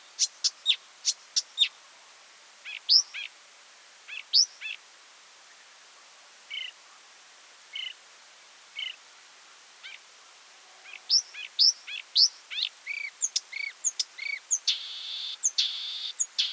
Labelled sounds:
Marsh Warbler (Acrocephalus palustris)
- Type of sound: song